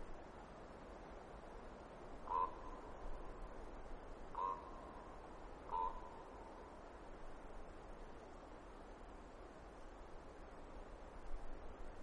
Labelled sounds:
Northern Raven (Corvus corax)
- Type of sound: call